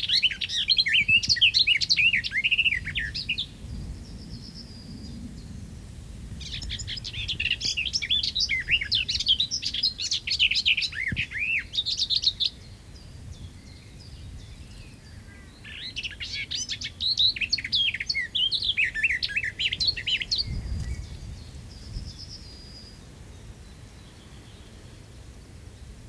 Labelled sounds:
Garden Warbler (Sylvia borin)
- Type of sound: song